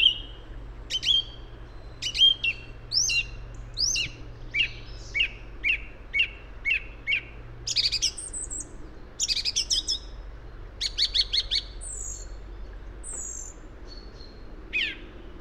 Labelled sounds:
Song Thrush (Turdus philomelos)
- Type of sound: song